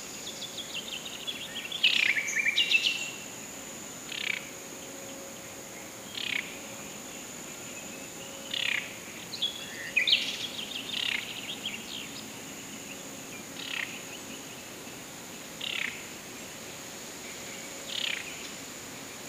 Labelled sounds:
Great Reed Warbler (Acrocephalus arundinaceus)
- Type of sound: call